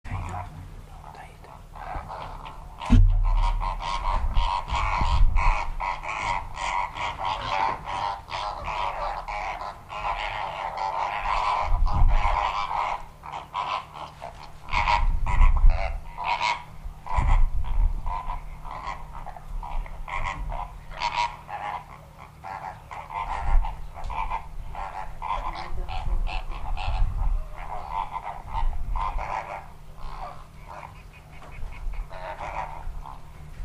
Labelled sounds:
Greater Flamingo (Phoenicopterus roseus)
- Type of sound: call
- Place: dehesa de abajo, puebla del río, sevilla, andalucía, Spain
- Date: 2014-06-25
- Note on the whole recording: A group feeding in the water. A great lake with natural vegetation with a forest with pine trees and olea europaea var. silvestris. Grupo comiendo en un lago. El entorno consiste en un gran lago con vegetación acuática y un bosque de pinos y acebuches